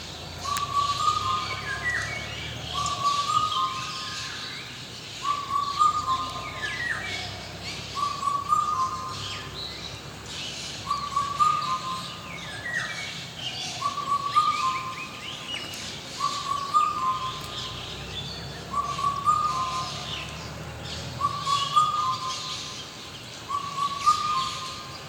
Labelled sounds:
Indian Cuckoo (Cuculus micropterus)
- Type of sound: song
- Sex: male
- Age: adult
- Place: Medinipur Sadar (near Ranja), West Medinipur, West Bengal, India
- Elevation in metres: 80
- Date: 2021-04-27 09:59